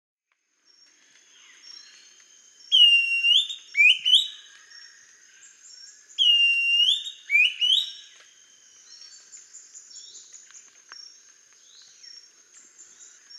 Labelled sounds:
Russet-winged Schiffornis (Schiffornis stenorhyncha)
- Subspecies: panamensis